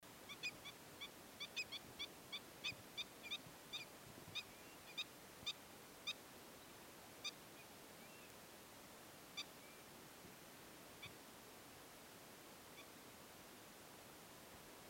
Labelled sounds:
Black-winged Stilt (Himantopus himantopus)
- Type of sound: alarm call, call
- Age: adult
- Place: Hâble Ault (near Cayeux-sur-Mer), Somme, Hauts-de-France, France
- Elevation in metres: 0
- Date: 2020-06-20 10:30